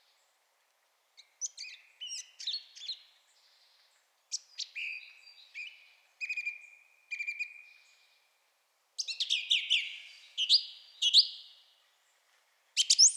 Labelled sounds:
Song Thrush (Turdus philomelos)
- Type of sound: song
- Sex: male
- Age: adult
- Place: Chassey, Côte-d'Or, Bourgogne-Franche-Comté, France
- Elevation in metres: 320
- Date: 2023-03-03 09:00
- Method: in the hand